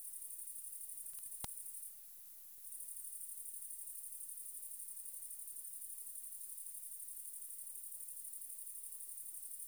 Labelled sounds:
Great Green Bush-cricket (Tettigonia viridissima)
- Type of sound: calling song
- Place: Plasmolen, Riethorsterweg, Netherlands
- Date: 2023-07-08